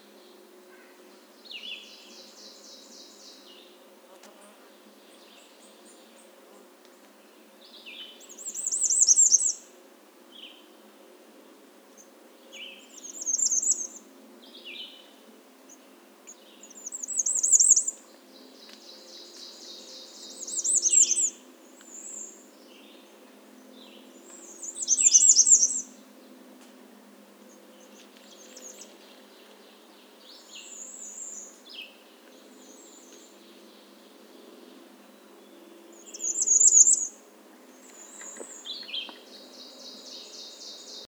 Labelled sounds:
Bay-breasted Warbler (Setophaga castanea)
- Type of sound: song